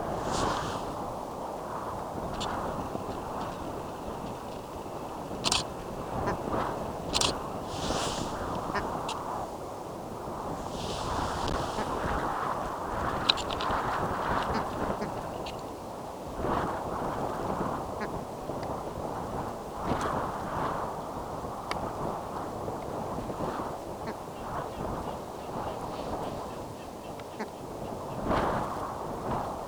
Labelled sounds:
Great Skua (Stercorarius skua)